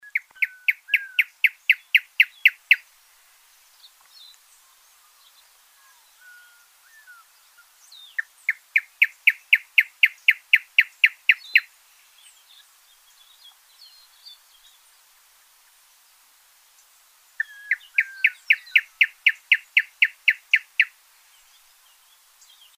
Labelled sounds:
Elegant Crescentchest (Melanopareia elegans)
- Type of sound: song
- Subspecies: paucalensis
- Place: Porculla Pass, Peru
- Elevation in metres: 1800
- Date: 2011-01-07